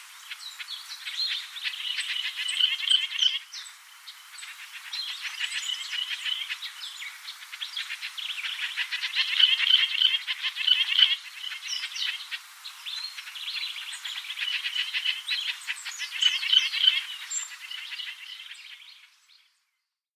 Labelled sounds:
Cape Batis (Batis capensis)
- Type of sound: song